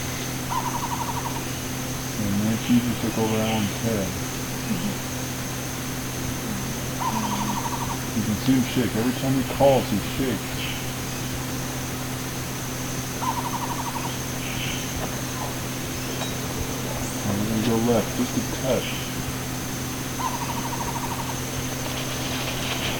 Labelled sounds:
Cocha Antshrike (Thamnophilus praecox)
- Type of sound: song
- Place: La Selva Lodge, Sucumbios/Napo, Ecuador
- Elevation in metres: 230
- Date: 1991-02-12